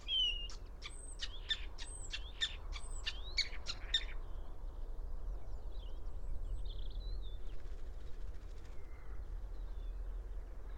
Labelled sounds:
Common Starling (Sturnus vulgaris)